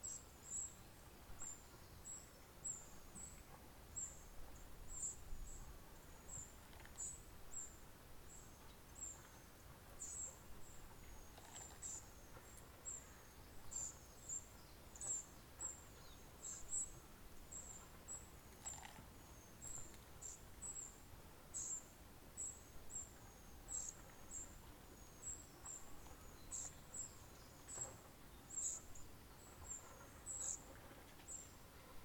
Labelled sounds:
Eurasian Wren (Troglodytes troglodytes)